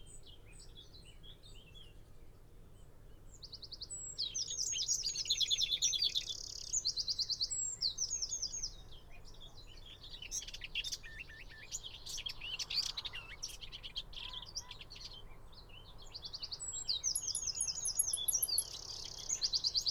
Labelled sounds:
Lesser Whitethroat (Curruca curruca)